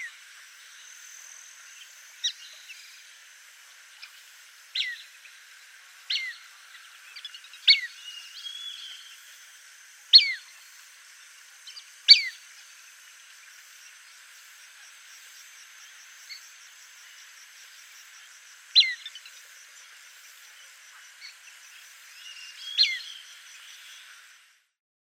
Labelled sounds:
Black-bellied Whistling Duck (Dendrocygna autumnalis)
- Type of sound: call